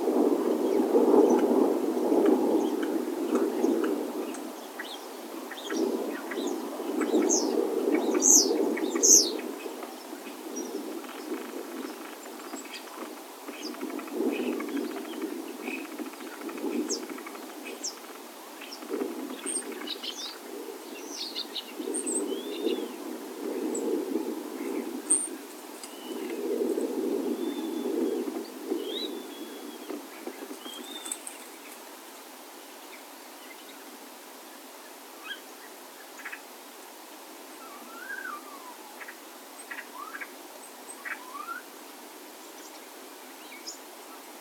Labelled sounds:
Common Starling (Sturnus vulgaris)